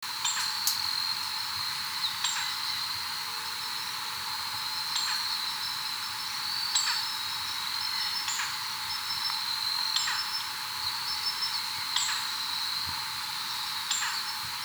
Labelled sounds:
Robust Woodpecker (Campephilus robustus)
- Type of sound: song
- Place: Carlos Chagas, Minas Gerais, Brazil
- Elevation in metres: 280
- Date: 2019-08-23 05:30
- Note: FCF 2732